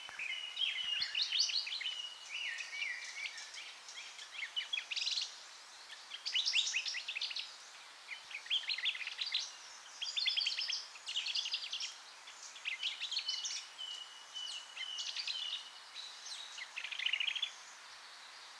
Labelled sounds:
Radde's Warbler (Phylloscopus schwarzi)
- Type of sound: song
- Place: Beijing, Peking University Campus, China
- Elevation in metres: 50
- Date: 2022-05-10 08:01